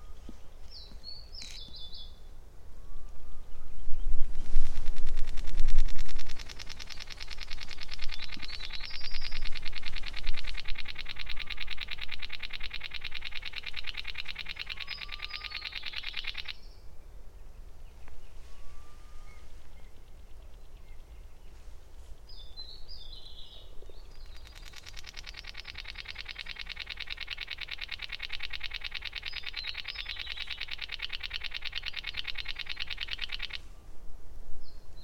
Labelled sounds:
Brown Bush Warbler (Locustella luteoventris)
- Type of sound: song